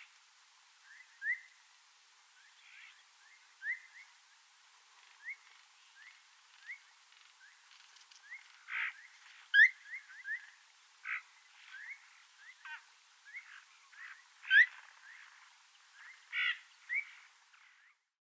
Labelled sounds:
Phainopepla (Phainopepla nitens)